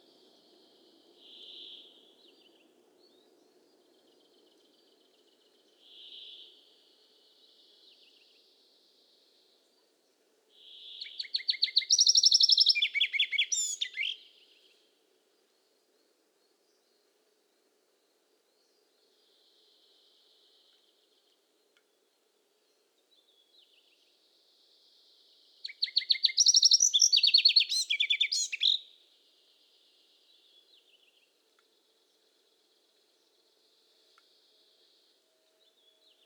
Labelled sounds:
Taiga Flycatcher (Ficedula albicilla)